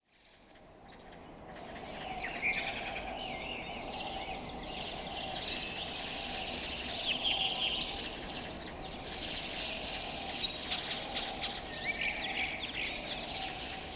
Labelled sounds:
White-cheeked Starling (Spodiopsar cineraceus)
- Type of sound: call
- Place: Tianlin Community, Shanghai, China
- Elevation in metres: 10
- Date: 2024-03-18 06:26
- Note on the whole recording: unattended recording, urban habitat clearest call at 00:54